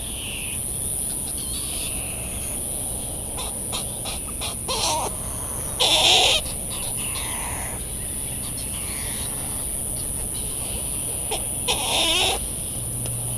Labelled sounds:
Bonin Petrel (Pterodroma hypoleuca)